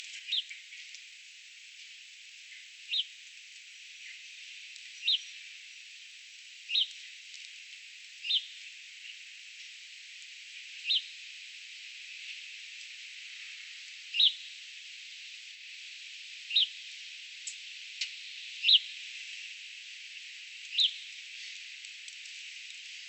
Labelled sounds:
House Sparrow (Passer domesticus)
- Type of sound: call
- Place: Augsburg, Vogelmauer 13, Germany
- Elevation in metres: 480
- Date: 2016-01-16 09:30
- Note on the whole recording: in city-habitat; on my balcony...to neighbors-gardens -- sound was trapped